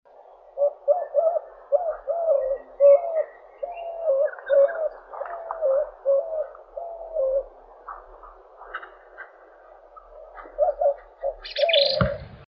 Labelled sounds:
White-winged Dove (Zenaida asiatica)
- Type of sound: song
- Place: Villaldama, Nuevo León, Mexico
- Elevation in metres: 950
- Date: 2004-06-20 16:30